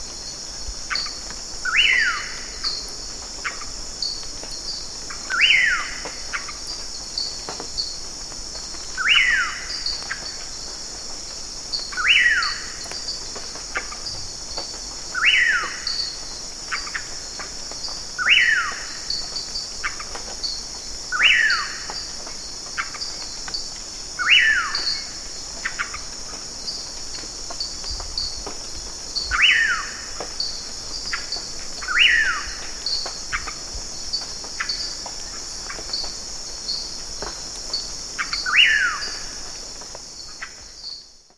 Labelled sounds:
Pauraque (Nyctidromus albicollis)
- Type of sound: song